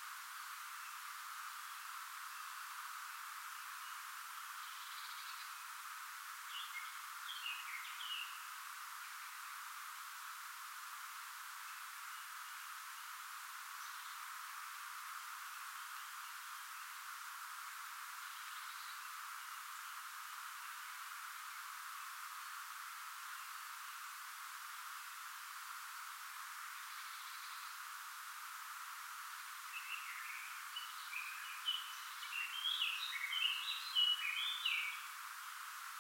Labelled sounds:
Eurasian Blackcap (Sylvia atricapilla)
- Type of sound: song